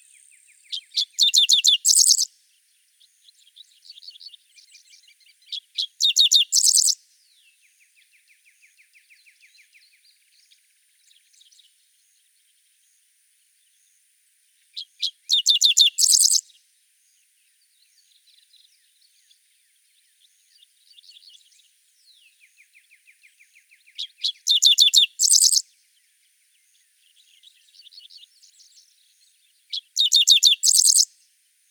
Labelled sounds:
Dickcissel (Spiza americana)
- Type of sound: song
- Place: Austin, Travis, Texas, United States
- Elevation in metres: 130
- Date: 2013-04-27 16:56
- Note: Recorded from car, Bird ~ 15' away on high wire. Outdoor band playing in background removed with high pass filter stepped from 2100 Hz to 1300 Hz